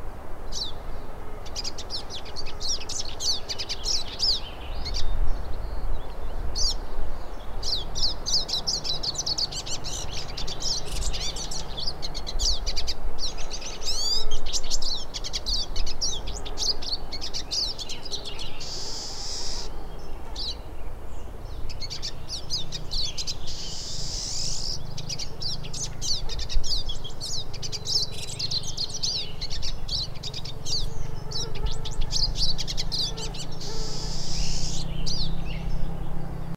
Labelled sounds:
Pine Siskin (Spinus pinus)
- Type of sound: song